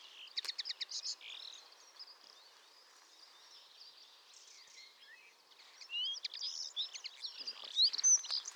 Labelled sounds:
Common Linnet (Linaria cannabina)
- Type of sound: song
- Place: Moisson, Yvelines, Île-de-France, France
- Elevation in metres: 30
- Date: 2020-03-14 07:30